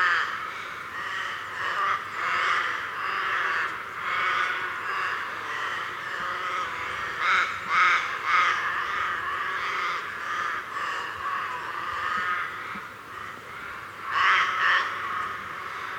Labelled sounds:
Forest Raven (Corvus tasmanicus)
- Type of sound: call